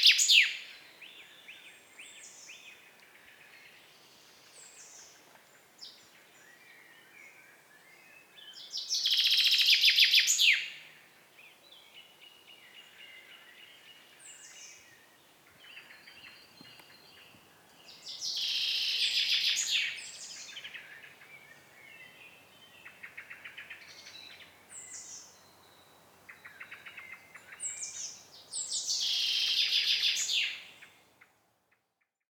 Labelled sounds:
Common Chaffinch (Fringilla coelebs)
- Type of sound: song